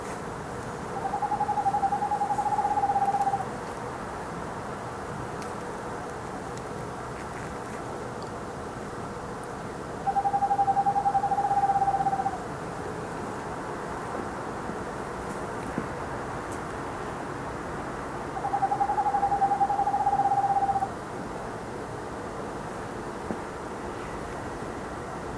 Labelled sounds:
Eastern Screech Owl (Megascops asio)
- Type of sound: call
- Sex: female
- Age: adult
- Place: Glendale, Milwaukee County, Wisconsin, United States
- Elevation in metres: 200
- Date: 2020-10-24 20:05
- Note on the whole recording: Suburban, mixed forest of native and ornamental evergreens & deciduous trees and gardens and lawns. Grey morph eastern screech owl female perched in buckthorn ~ 2.5 meter elevation. Mixed song of mono-trills and whinnies. This female and mate had brood of 3 owlets earlier in 2020. Equipment: SONY ICD-AX-412. Recordist trimmed ends removed train and auto sounds